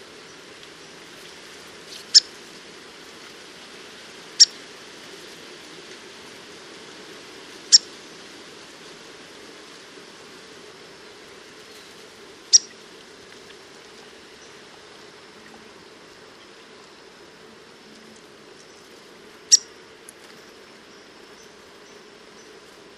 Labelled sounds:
Grey Fantail (Rhipidura albiscapa)
- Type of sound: call